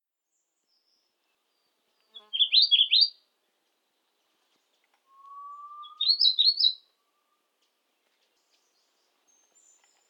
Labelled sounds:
Whistler's Warbler (Phylloscopus whistleri)
- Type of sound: call
- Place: Pelling, West Sikkim, Sikkim, India
- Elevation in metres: 1300
- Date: 2022-04-23 10:00